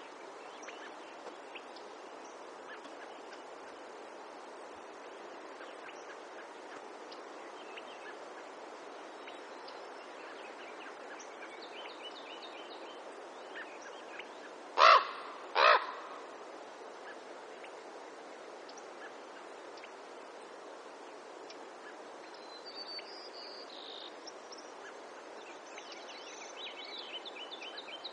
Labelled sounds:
Northern Raven (Corvus corax)
- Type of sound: call